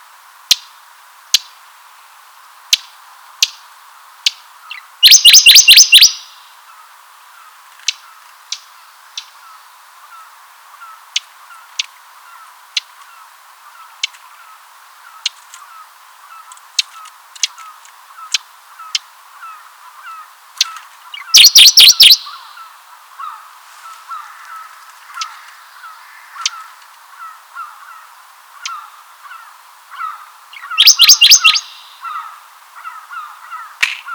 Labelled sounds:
Dusky Warbler (Phylloscopus fuscatus)
- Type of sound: song